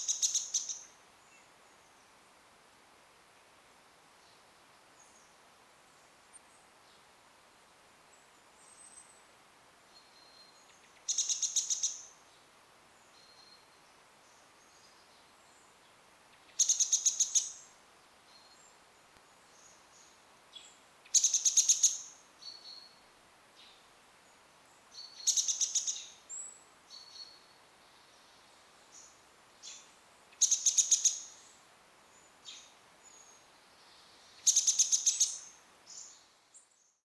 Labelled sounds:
Song Thrush (Turdus philomelos)
- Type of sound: alarm call